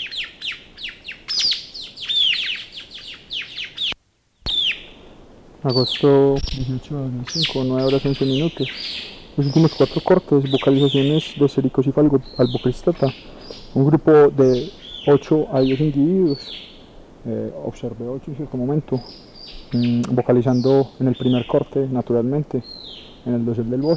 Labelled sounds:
White-capped Tanager (Sericossypha albocristata)
- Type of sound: song